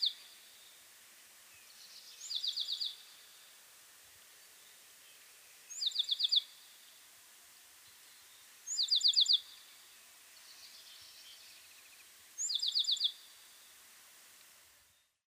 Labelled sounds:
Bewick's Wren (Thryomanes bewickii)
- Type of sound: song